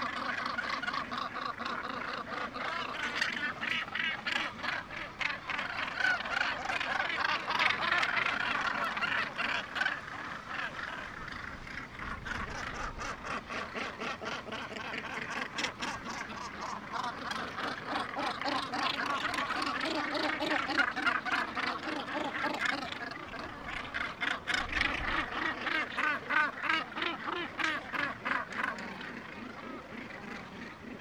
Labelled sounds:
Northern Gannet (Morus bassanus)
- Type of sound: call